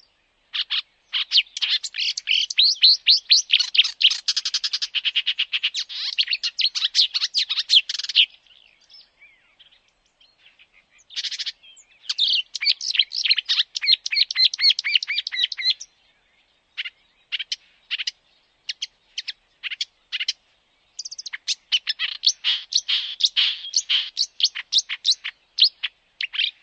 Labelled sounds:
Marsh Warbler (Acrocephalus palustris)